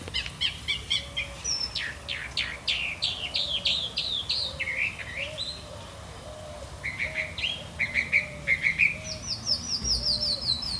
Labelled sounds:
Chalk-browed Mockingbird (Mimus saturninus)
- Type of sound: song